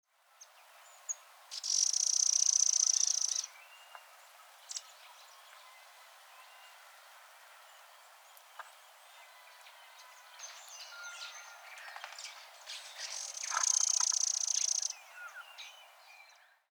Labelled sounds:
Mouse-colored Penduline Tit (Anthoscopus musculus)
- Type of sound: call
- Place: Baringo Cliffs, Lake Baringo, Kenya
- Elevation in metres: 1000
- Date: 2018-11-04 09:20